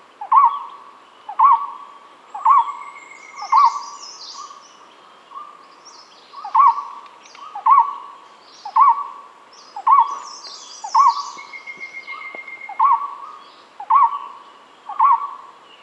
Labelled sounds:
Golden-throated Barbet (Psilopogon franklinii)
- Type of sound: song